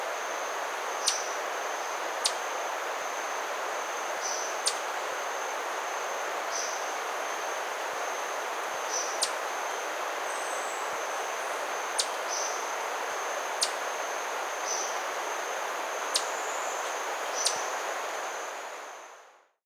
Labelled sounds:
Fork-tailed Woodnymph (Thalurania furcata)
- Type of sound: call
- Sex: female
- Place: Reserva Natural La Isla Escondida, Orito, Putumayo, Colombia
- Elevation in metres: 850
- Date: 2020-12-17 17:00